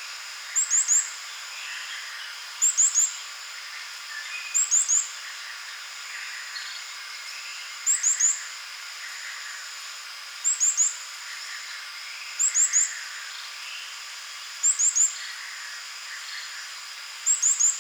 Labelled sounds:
Chestnut-bellied Tit (Sittiparus castaneoventris)
- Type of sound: song